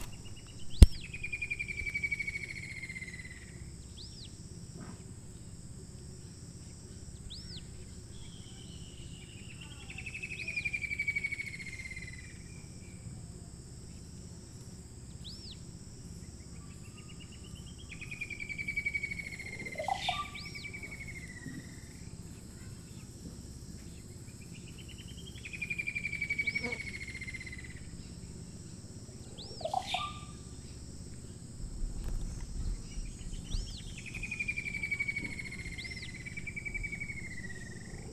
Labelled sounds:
Straight-billed Woodcreeper (Dendroplex picus)
- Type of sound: song
- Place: Peru
- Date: 2007-09-26
- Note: track T1336